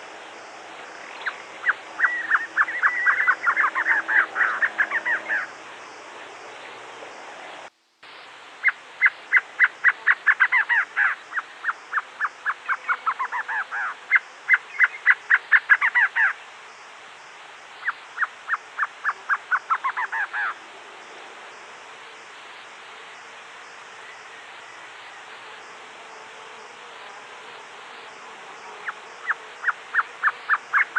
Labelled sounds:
Silvery-cheeked Antshrike (Sakesphorus cristatus)